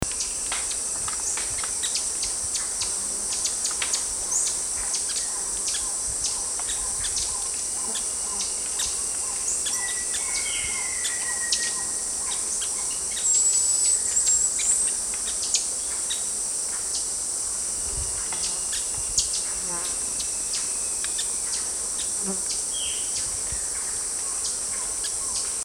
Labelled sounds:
Masked Tanager (Stilpnia nigrocincta)
- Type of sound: call
- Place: Ramal do Noca, Rio Branco, Acre, Brazil
- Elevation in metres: 200
- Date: 2018-08-08 08:00